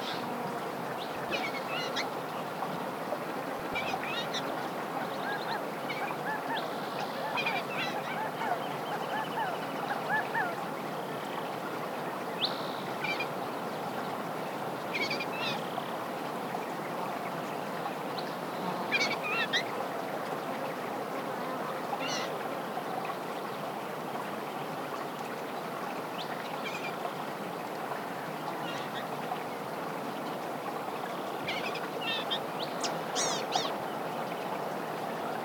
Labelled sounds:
Blue-grey Gnatcatcher (Polioptila caerulea)